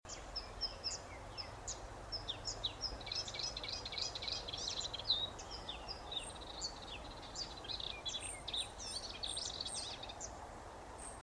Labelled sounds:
Melodious Warbler (Hippolais polyglotta)
- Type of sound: imitation, subsong
- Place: Sete Fontes, São Victor (near Braga) Braga, Portugal
- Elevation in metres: 220
- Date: 2020-05-20 10:03